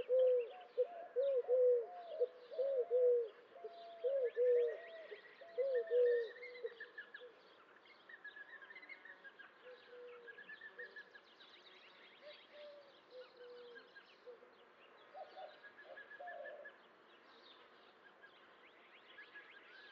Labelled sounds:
Eurasian Collared Dove (Streptopelia decaocto)